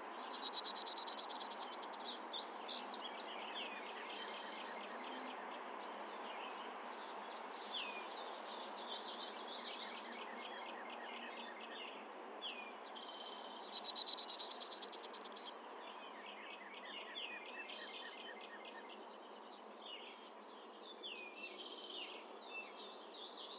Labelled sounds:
Prairie Warbler (Setophaga discolor)
- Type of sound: song